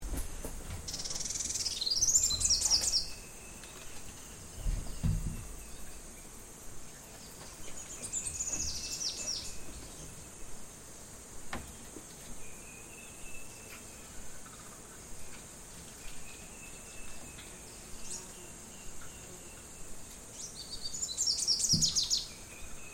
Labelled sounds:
Olive-bellied Sunbird (Cinnyris chloropygius)
- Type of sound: flight call, song
- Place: Lobeke National park, Petite Savana, platform, Cameroon
- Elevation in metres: 420
- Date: 2019-03-14 08:30
- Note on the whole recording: Same breeding pair as XC489840: